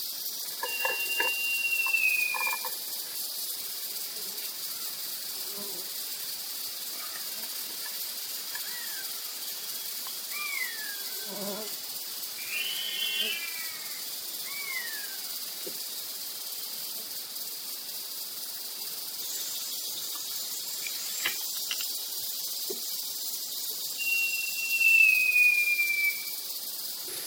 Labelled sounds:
Great Jacamar (Jacamerops aureus)
- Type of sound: call, song
- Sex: female
- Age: adult
- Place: Sinop, Mato Grosso, Estrada Clotilde, Brazil
- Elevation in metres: 380
- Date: 2022-09-17 11:34
- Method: in the hand